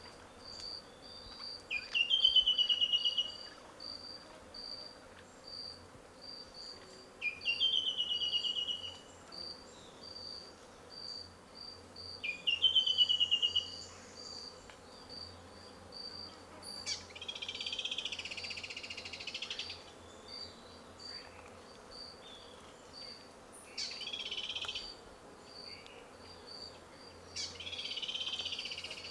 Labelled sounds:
Trilling Gnatwren (Ramphocaenus melanurus)